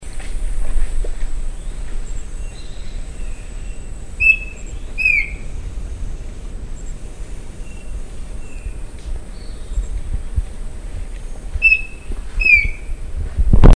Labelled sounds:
Chestnut-backed Antbird (Poliocrania exsul)
- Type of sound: song
- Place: Bahía Solano, Choco, Colombia
- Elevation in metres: 20
- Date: 2012-11-22 08:30